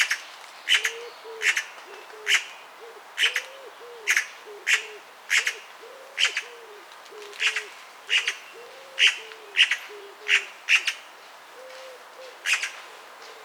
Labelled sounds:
Eurasian Magpie (Pica pica)
- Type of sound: call